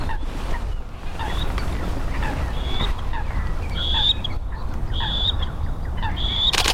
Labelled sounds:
Black-necked Grebe (Podiceps nigricollis)
- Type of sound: call
- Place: Réserve Naturelle Du Haut Geer (near Geer), Liège, Wallonie, Belgium
- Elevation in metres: 130
- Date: 2022-04-26 16:45